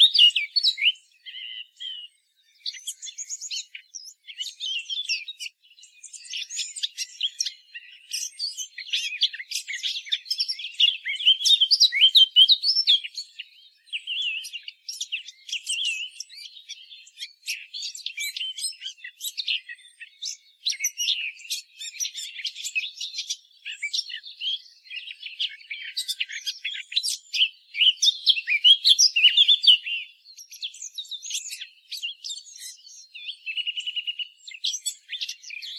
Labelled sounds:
Eurasian Blackcap (Sylvia atricapilla)
- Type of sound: song